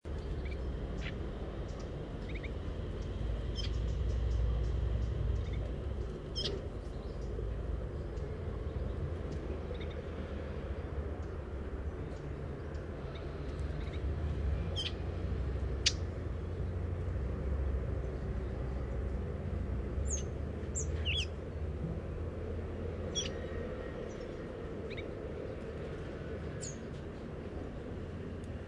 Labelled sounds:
Eurasian Blackcap (Sylvia atricapilla)
- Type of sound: call, song
- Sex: male
- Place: Bracelli 5/SALITA dell'Aquila (near Genova), Città Metropolitana di Genova, Liguria, Italy
- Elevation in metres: 120
- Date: 2024-03-24 11:00